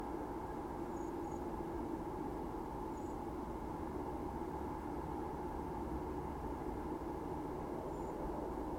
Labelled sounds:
Common Blackbird (Turdus merula)
- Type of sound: nocturnal flight call
- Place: Great Britain (near Allesley), West Midlands, England, United Kingdom
- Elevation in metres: 100
- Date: 2020-11-26 19:12
- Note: Recording was made from my garden in a semi-rural/suburban area on the outskirts of Coventry UK. The area borders farmland and is well wooded. Date 26/11/20, time 19:12. Weather conditions, 0ºC, wind direction:N, wind speed: 0mph, fog. Noise reduction used on recording